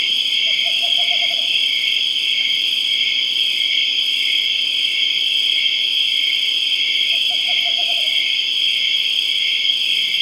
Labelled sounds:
Western Screech Owl (Megascops kennicottii)
- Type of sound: song
- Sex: female, male
- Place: Red Box to Valley Forge Campground, Angeles National Forest, Los Angeles County, California, United States
- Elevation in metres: 1200
- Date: 2019-08-30 20:20
- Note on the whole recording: Bouncing ball calls by western screech owls shortly after I whistled an imitation of a northern pygmy owl. A pygmy owl had also vocalized shortly before I obtained this recording. Habitat: deep in an east-west canyon that partially burned in 2009; numerous canyon live oaks, California sycamores, California Bay, bigleaf maples, bigcone Douglas-firs, and chaparral. Equipment: Sony PCM-M10, Sennheiser ME62, and a Telinga 22 inch parabola